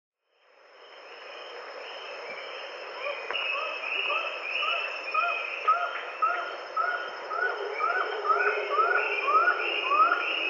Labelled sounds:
Slaty-backed Forest Falcon (Micrastur mirandollei)
- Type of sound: song
- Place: Pipeline road, Panama
- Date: 2015-02-25 5:00